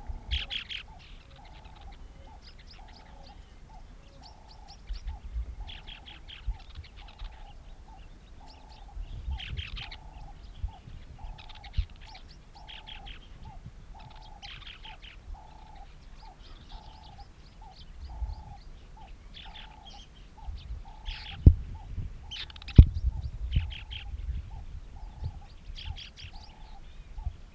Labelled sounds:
South African Cliff Swallow (Petrochelidon spilodera)
- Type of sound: call